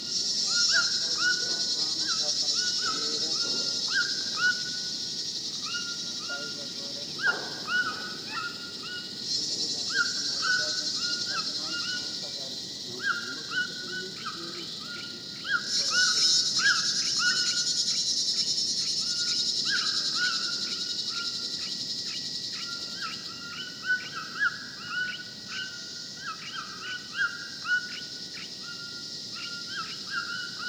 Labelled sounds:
White-throated Toucan (Ramphastos tucanus)
- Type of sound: call
- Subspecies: tucanus
- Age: adult
- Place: Manaus, Amazonas, Brazil
- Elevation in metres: 110
- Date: 2019-08-12 09:30